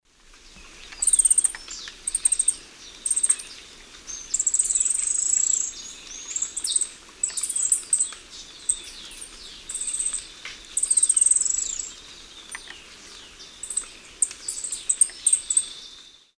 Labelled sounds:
Pearled Treerunner (Margarornis squamiger)
- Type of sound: call, song
- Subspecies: perlatus
- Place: Pichincha: Yanacocha, Volcán Pichincha, Ecuador
- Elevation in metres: 3500